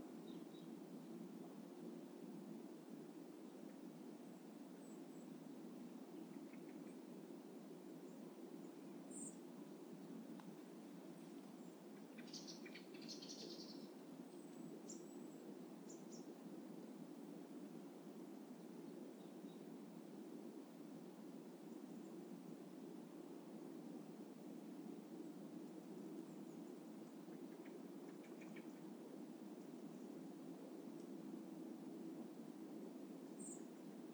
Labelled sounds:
Marsh Tit (Poecile palustris)
- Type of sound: call